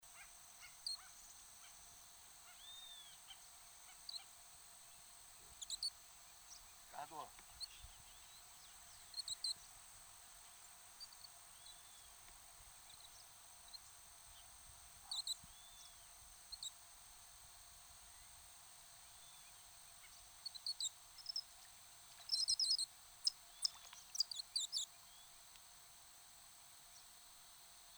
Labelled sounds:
White-rumped Sandpiper (Calidris fuscicollis)
- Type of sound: alarm call
- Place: Parque Nacional da Lagoa do Peixe, Tavares, Rio Grande do Sul, Brazil
- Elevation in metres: 20
- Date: 2017-01-21 08:30